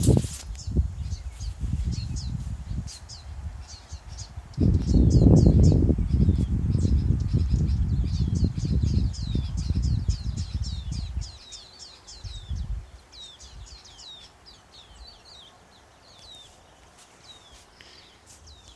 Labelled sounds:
Southern Yellow White-eye (Zosterops anderssoni)
- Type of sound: call
- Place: Lusaka, Lusaka Province, Zambia
- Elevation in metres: 1200
- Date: 2019-08-17 09:36